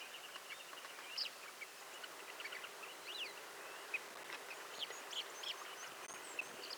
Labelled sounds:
Richard's Pipit (Anthus richardi)
- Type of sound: call, flight call
- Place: Île-Molène, Finistère, Bretagne, France
- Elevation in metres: 20
- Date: 2017-11-04 11:00